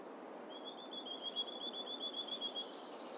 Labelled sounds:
Corsican Nuthatch (Sitta whiteheadi)
- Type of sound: song
- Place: Bavella, France
- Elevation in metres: 1200
- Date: 2023-07-01 10:00
- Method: in the hand